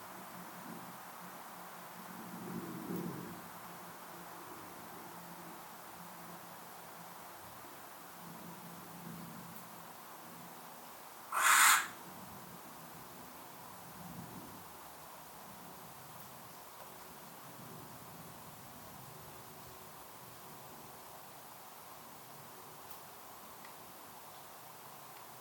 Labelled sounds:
Western Barn Owl (Tyto alba)